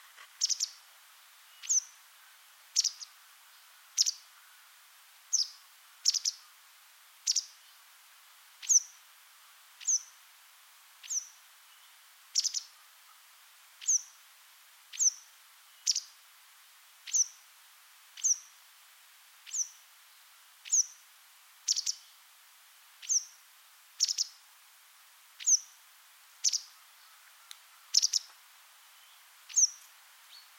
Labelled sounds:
White Wagtail (Motacilla alba)
- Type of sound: call
- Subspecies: alba
- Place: Kvismaren, Örebro County, Sweden
- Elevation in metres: 30
- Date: 2013-07-20 19:00
- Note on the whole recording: calls of male at nest a few days after chicks fledged